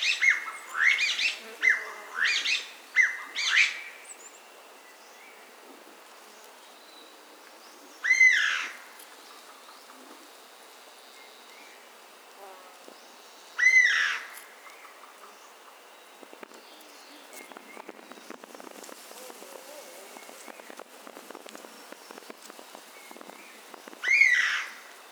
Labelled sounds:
Chinese Bamboo Partridge (Bambusicola thoracicus)